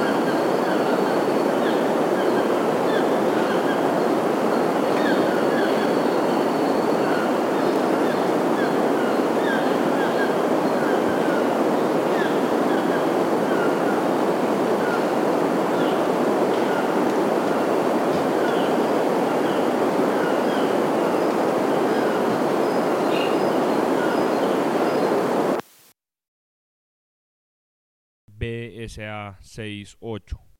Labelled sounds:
Yellow-throated Toucan (Ramphastos ambiguus)